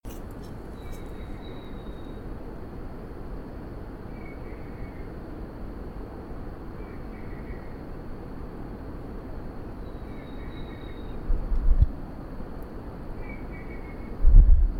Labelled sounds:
Olive-breasted Greenbul (Arizelocichla kikuyuensis)
- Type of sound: call
- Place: Rwenzori Mountains, Western Region, Uganda
- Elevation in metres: 2000
- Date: 2023-06-30 15:00